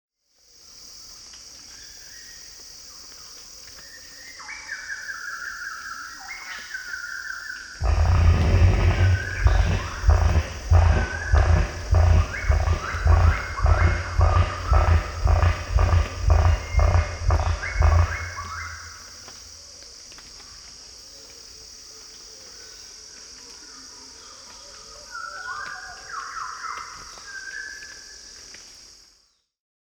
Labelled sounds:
Northern Cassowary (Casuarius unappendiculatus)
- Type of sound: call
- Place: near Malagufuk, Klasow Valley, Sorong, Papua Barat, Indonesia
- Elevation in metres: 100
- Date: 2019-08-18 08:30
- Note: Loud series of rolling deep rattles from an unseen bird. Recorded on remote microphones